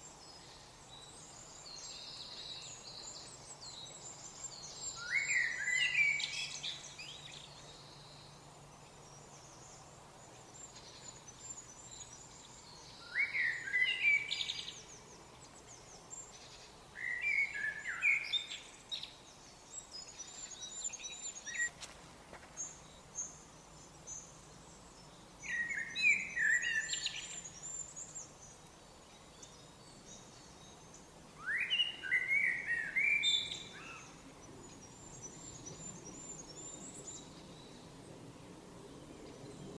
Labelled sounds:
Common Blackbird (Turdus merula)
- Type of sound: song